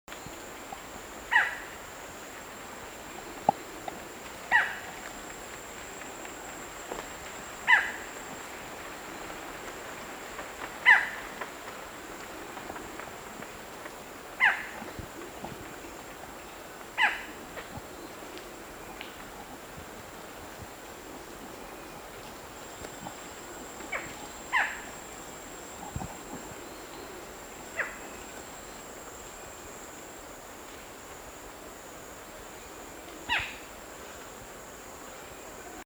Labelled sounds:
Barred Forest Falcon (Micrastur ruficollis)
- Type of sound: song
- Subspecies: concentricus
- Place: Gran Sabana, Bolívar, Venezuela
- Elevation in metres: 820
- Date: 2011-04-19 11:27
- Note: Single bird perched in a tree in forest near the road but not seen; singing single note song. ssp is that expected at this location and was not verified. No loud background species